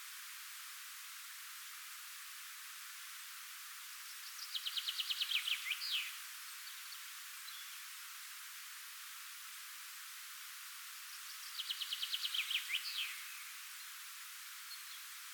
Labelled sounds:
Common Chaffinch (Fringilla coelebs)
- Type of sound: song